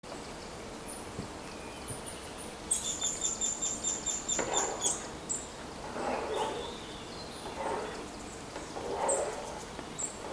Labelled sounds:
Japanese Pygmy Woodpecker (Yungipicus kizuki)
- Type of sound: call
- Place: Linevichi, gorod Ussuriysk, Primorskiy kray, Russian Federation
- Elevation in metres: 120
- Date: 2015-06-19 09:00